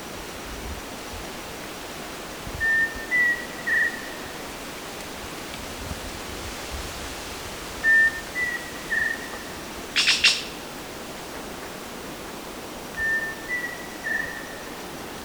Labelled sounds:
Pheasant Cuckoo (Dromococcyx phasianellus)
- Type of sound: song